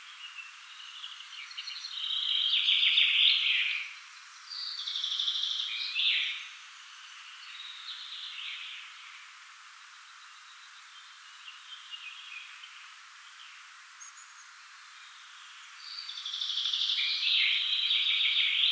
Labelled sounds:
Common Chaffinch (Fringilla coelebs)
- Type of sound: song